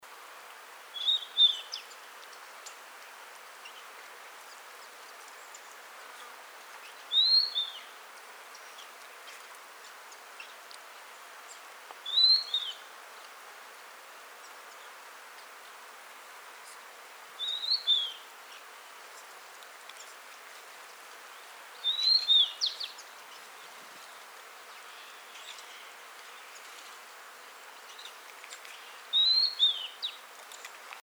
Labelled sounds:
Rufous-collared Sparrow (Zonotrichia capensis)
- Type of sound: call, song
- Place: Chilon cattle tank, SW of Comarapa, Santa Cruz dept., Bolivia
- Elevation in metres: 1600
- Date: 2009-09-16 13:30
- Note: Natural subsong and calls from an unseen bird in brush around cattle tank in dry deciduous woodland. I presume this is a young bird learning to sing